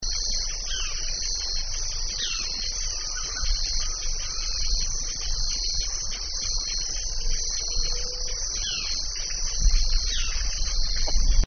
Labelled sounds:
White-lored Spinetail (Synallaxis albilora)
- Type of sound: song
- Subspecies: simoni
- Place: rio Araguaia, Parque Estadual do Cantão, Pium, Tocantins, Brazil
- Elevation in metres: 160
- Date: 2006-03-10 8:30